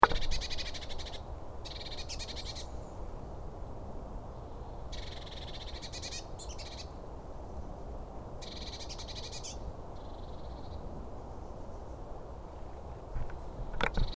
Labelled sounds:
Eurasian Blue Tit (Cyanistes caeruleus)
- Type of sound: call
- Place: Great Britain, Rutland, England, United Kingdom
- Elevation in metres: 100
- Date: 2020-01-27 09:30
- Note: Calls from bird in understorey